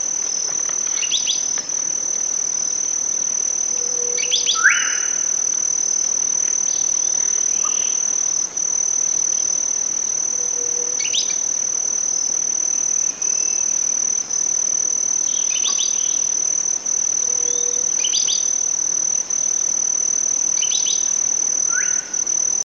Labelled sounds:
Pale-browed Tinamou (Crypturellus transfasciatus)
- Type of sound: song